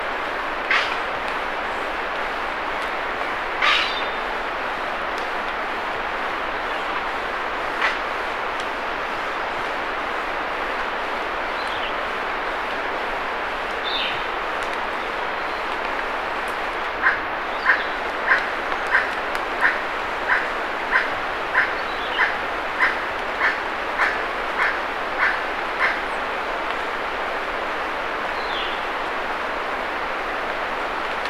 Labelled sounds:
White-throated Toucanet (Aulacorhynchus albivitta)
- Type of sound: call, song
- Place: San Isidro lodge, Napo, Ecuador
- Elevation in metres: 1800
- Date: 2006-02-20 09:30